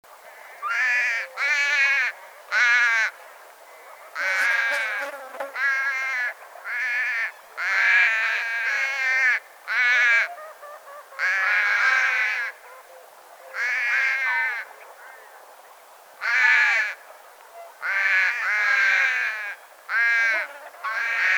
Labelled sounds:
Little Crow (Corvus bennetti)
- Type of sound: call
- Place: Copley (retention dam), South Australia, Australia
- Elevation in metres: 170
- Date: 2015-10-24 14:22